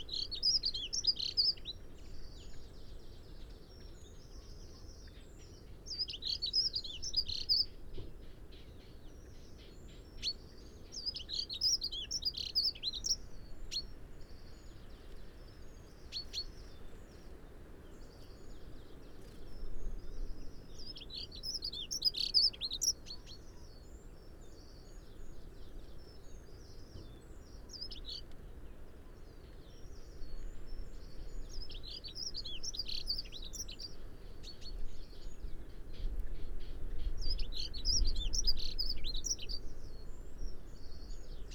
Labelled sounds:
Dunnock (Prunella modularis)
- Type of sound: song